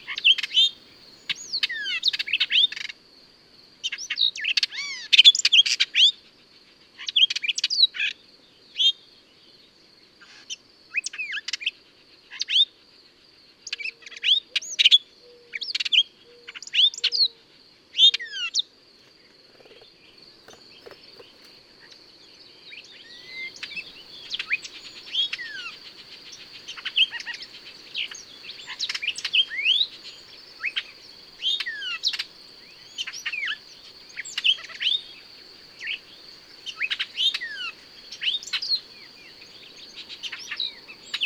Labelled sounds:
Hooded Oriole (Icterus cucullatus)
- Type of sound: dawn song